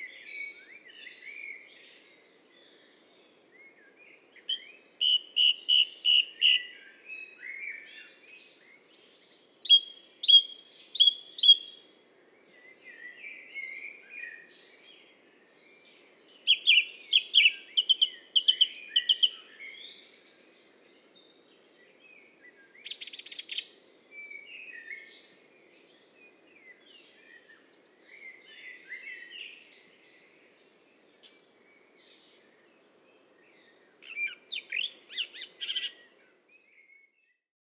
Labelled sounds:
Song Thrush (Turdus philomelos)
- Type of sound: song